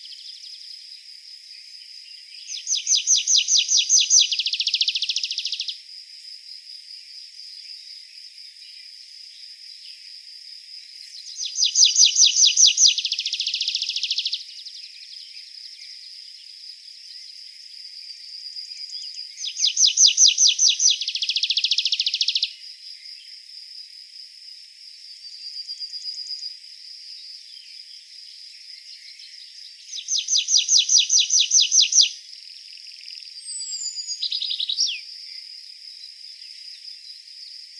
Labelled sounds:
Tree Pipit (Anthus trivialis)
- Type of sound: song